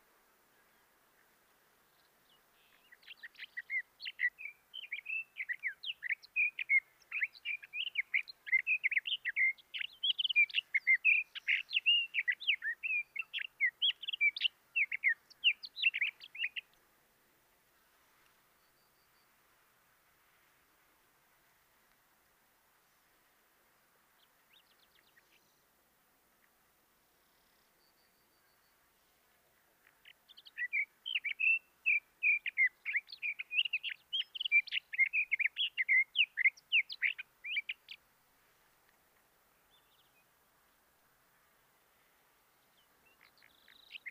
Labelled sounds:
Sage Thrasher (Oreoscoptes montanus)
- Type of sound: song